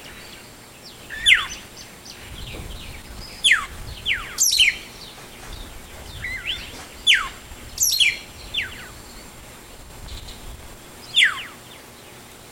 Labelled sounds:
Pearly-eyed Thrasher (Margarops fuscatus)
- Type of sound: song